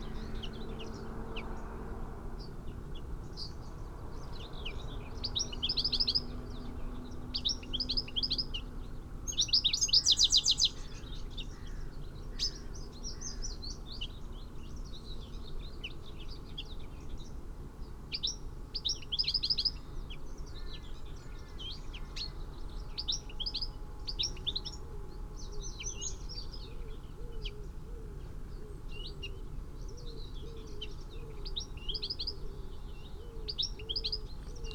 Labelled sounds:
European Goldfinch (Carduelis carduelis)